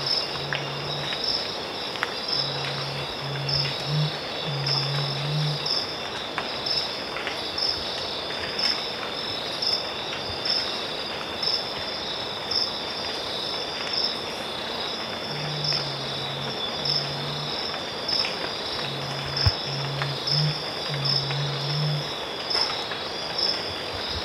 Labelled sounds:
Bare-faced Curassow (Crax fasciolata)
- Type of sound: song